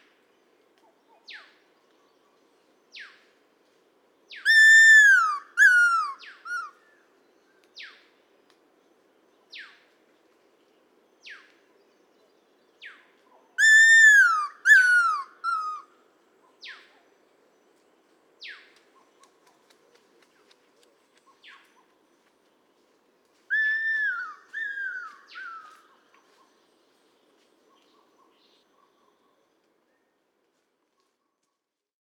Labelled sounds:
Cuckoo Roller (Leptosomus discolor)
- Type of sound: song